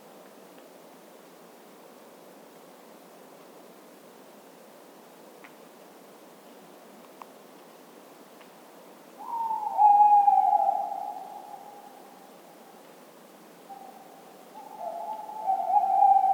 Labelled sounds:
Tawny Owl (Strix aluco)
- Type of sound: song